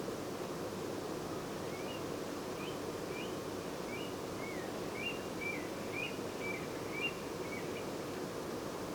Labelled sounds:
Eurasian Stone-curlew (Burhinus oedicnemus)
- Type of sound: nocturnal flight call
- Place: Lumio, Haute-Corse, Corse, France
- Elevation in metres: 190
- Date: 2021-02-25 01:30